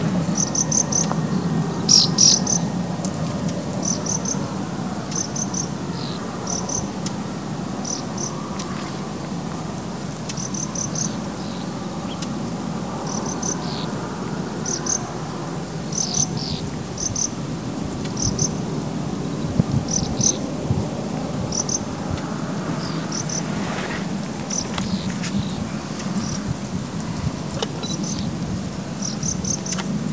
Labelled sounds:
Graceful Prinia (Prinia gracilis)
- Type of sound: call
- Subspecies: palaestinae
- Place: Har Hanegev Hadromi, Be'er Sheva, South District, Israel
- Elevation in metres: 420
- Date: 2018-03-21 07:00